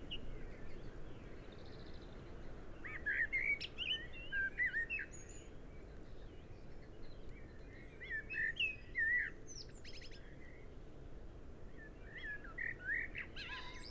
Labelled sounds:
Common Blackbird (Turdus merula)
- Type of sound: song